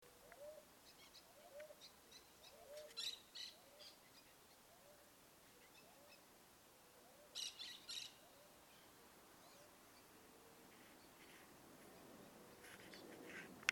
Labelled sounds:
Grey-cheeked Parakeet (Brotogeris pyrrhoptera)
- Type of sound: call
- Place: Guayaquil, Guayas, Ecuador
- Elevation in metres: 30
- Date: 2016-07-12 08:00
- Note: Amplified